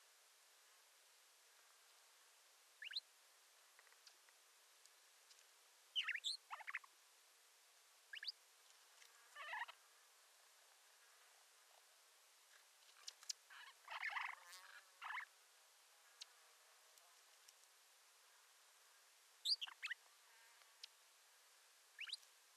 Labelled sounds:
Curve-billed Thrasher (Toxostoma curvirostre)